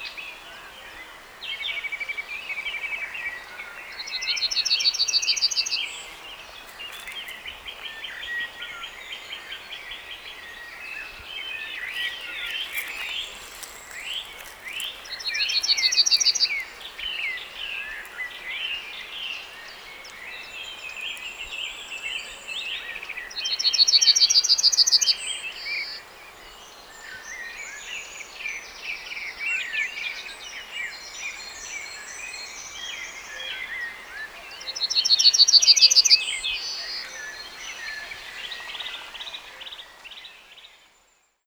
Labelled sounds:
Yellowhammer (Emberiza citrinella)
- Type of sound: song